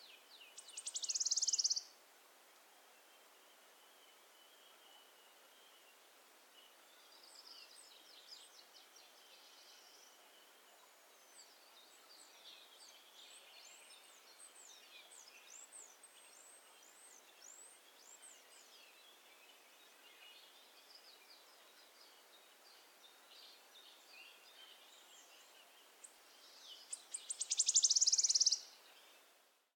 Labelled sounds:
Wood Warbler (Phylloscopus sibilatrix)
- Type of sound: song